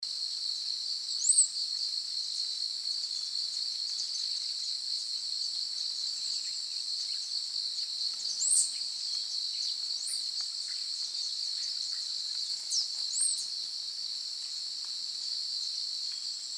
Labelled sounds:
Flame-crowned Flowerpecker (Dicaeum kampalili)
- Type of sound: call
- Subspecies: kampalili
- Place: New Bataan, Compostela Valley, Davao Region, Philippines
- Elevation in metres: 1200
- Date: 2020-02-15 07:50